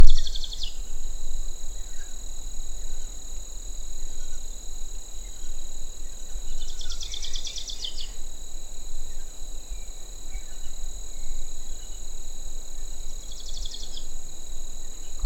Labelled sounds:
Grace's Warbler (Setophaga graciae)
- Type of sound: song
- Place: Lagos de Montebello, Chiapas, Mexico
- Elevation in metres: 1600
- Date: 2007-06-15 10:30